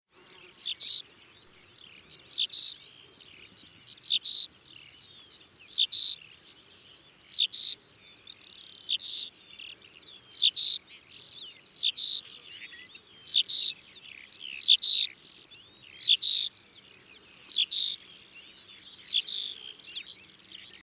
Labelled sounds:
Tawny Pipit (Anthus campestris)
- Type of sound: song
- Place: Ravlunda skjutfält, Skåne, Sweden
- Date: 2009-05-17